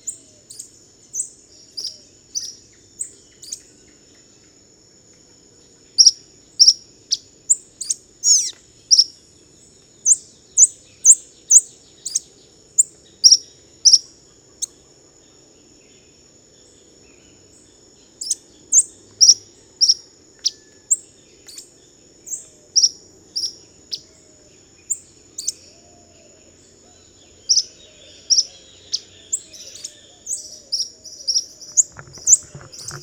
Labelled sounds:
Scaly-breasted Hummingbird (Phaeochroa cuvierii)
- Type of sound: song